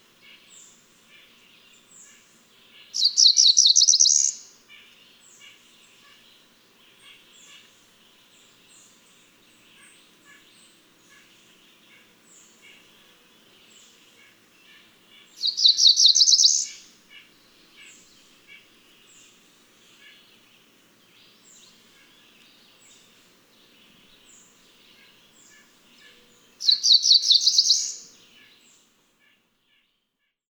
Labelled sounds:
Cerulean Warbler (Setophaga cerulea)
- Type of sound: song